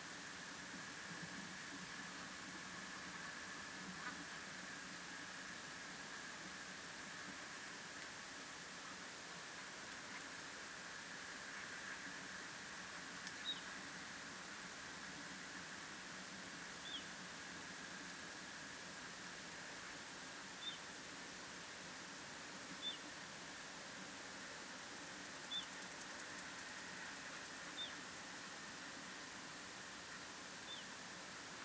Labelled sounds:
Little Ringed Plover (Charadrius dubius)
- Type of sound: call